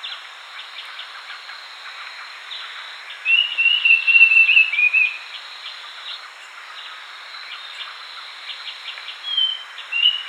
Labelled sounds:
Pale Blue Flycatcher (Cyornis unicolor)
- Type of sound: song